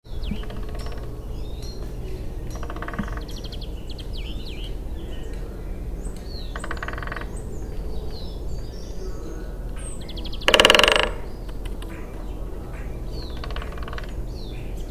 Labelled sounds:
Great Spotted Woodpecker (Dendrocopos major)
- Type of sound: drumming
- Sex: female, male
- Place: Modlin - Estuary of Narew and Wkra Rivers, Poland
- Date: 2010-03-07 09:00
- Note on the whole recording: beginning from female and after and in10.5s male Female was about 5 -8 m from male - on the same tree – drumming of female was very quiet and irregular